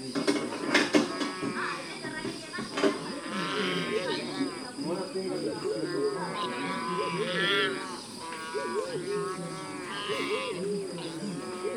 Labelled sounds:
Great White Pelican (Pelecanus onocrotalus)
- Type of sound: begging call